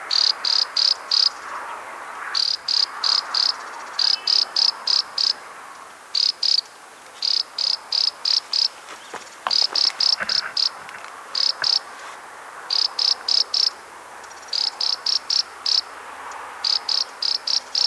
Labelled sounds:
Graceful Prinia (Prinia gracilis)
- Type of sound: call